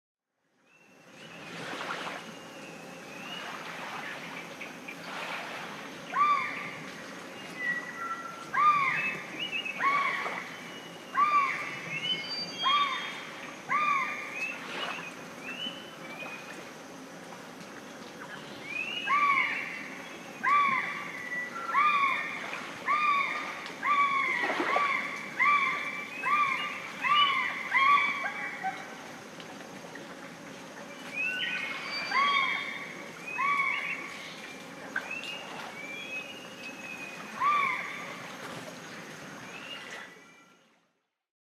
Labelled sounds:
Grey Crow (Corvus tristis)
- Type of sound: call
- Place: near Marandan Weser, Batanta, Indonesia
- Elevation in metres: 30
- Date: 2019-08-19 09:30